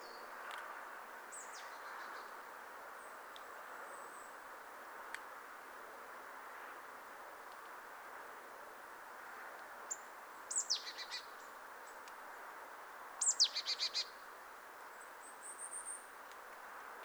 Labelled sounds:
Marsh Tit (Poecile palustris)
- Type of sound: call